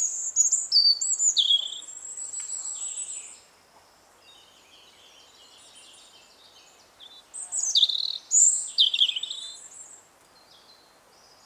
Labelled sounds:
European Robin (Erithacus rubecula)
- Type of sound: song